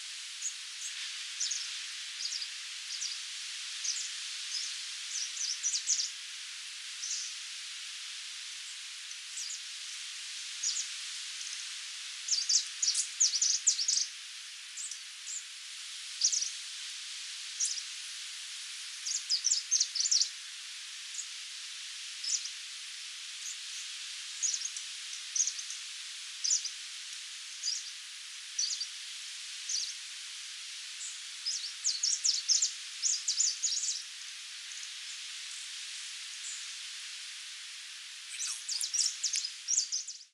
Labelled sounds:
Green Warbler (Phylloscopus nitidus)
- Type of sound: subsong